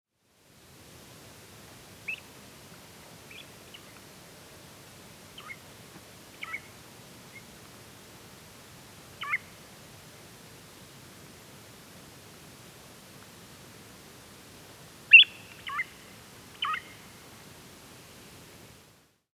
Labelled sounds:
Pink-eared Duck (Malacorhynchus membranaceus)
- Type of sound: flight call
- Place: Paroo Darling National Park, New South Wales, Australia
- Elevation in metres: 120
- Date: 2020-08-30 02:30
- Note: Flight call at night